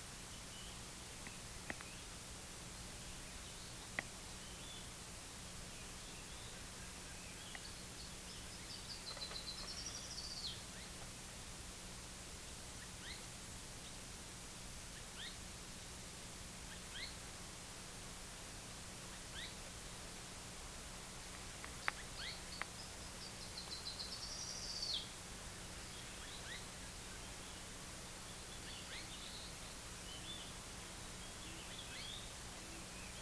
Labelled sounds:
Black-crested Warbler (Myiothlypis nigrocristata)
- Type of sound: song